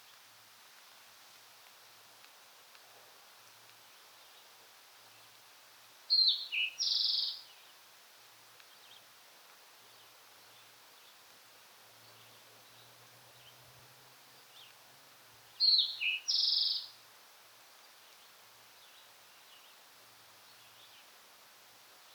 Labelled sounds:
Eastern Towhee (Pipilo erythrophthalmus)
- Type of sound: song
- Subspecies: erythrophthalmus
- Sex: male
- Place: Lackawanna River Heritage Trail, Jermyn, Lackawanna County, Pennsylvania, United States
- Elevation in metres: 280
- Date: 2016-07-19 10:00
- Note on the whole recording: Natural vocalizations Recorded using Nokia Lumia 635 with Audio Recorder HiFi app; edited with Audacity: high-pass filter, noise reduction, and volume amplification